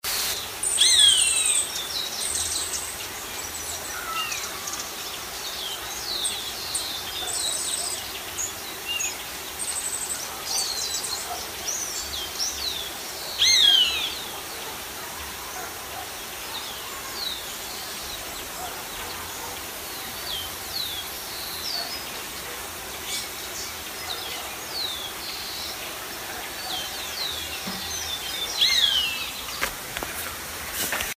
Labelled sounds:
Roadside Hawk (Rupornis magnirostris)
- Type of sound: call
- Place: The Secret Garden, Villamaría, Caldas, Colombia
- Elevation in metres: 1800
- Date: 2016-10-23 14:00
- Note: Calling from the top of a large tree about 70-80 meters away. Various human noises in background. Amplified and high pass filter applied with Audacity